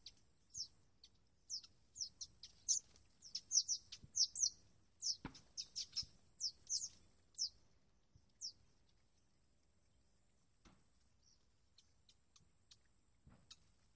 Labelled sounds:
Black-headed Weaver (Ploceus melanocephalus)